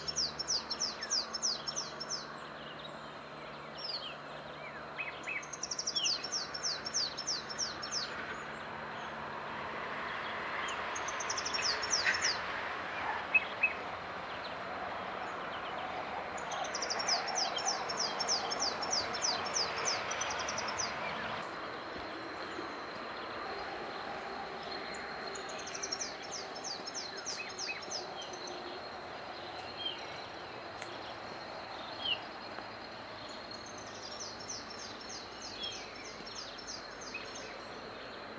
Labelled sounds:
Hooded Tanager (Nemosia pileata)
- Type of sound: song